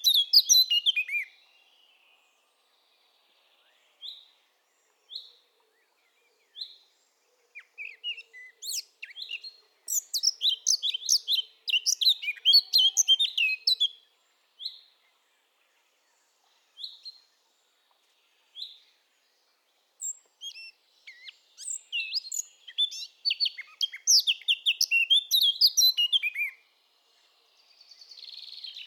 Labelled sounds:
Eurasian Blackcap (Sylvia atricapilla)
- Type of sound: song